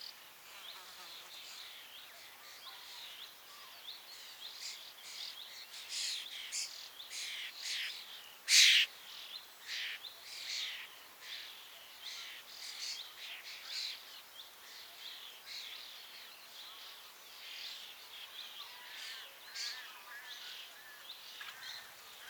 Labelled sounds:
Common Starling (Sturnus vulgaris)
- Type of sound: begging call